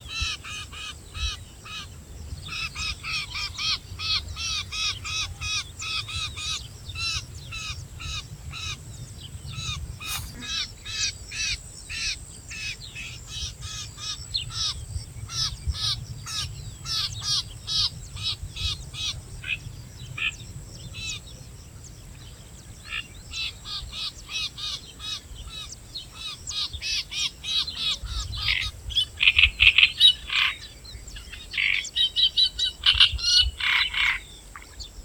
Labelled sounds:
Great Reed Warbler (Acrocephalus arundinaceus)
- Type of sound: call, song
- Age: adult
- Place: Braccagni, Grosseto, Italy
- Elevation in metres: 30
- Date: 2009-07-02 19:30